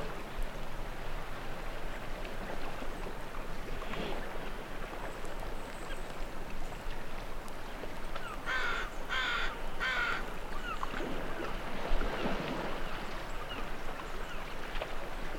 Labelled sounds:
Surfbird (Calidris virgata)
- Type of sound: call